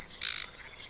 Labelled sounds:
Sedge Warbler (Acrocephalus schoenobaenus)
- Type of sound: call
- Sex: male
- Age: adult
- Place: Bernissart, Hainaut, Wallonie, Belgium
- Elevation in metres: 20
- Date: 2020-05-09 10:00
- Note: Bird seen singing in a Willow tree near a reedbed just before calling. Unedited recording. Telinga Pro 5 + Mixpre 3